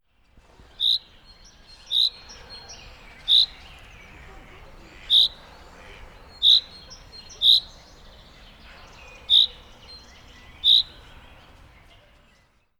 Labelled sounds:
Common Chaffinch (Fringilla coelebs)
- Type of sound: call
- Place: Park Północny (near Tychy), Tychy, śląskie, Poland
- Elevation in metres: 260
- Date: 2019-03-23 17:00
- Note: City park, ZOOM H1n